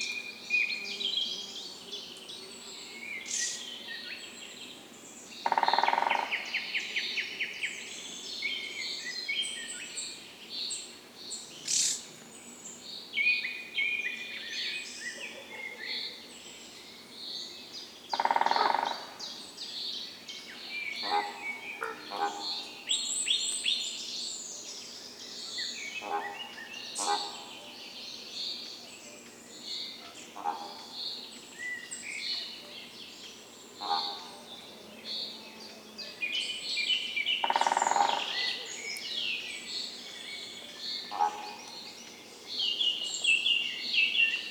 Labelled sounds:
Great Spotted Woodpecker (Dendrocopos major)
- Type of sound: drumming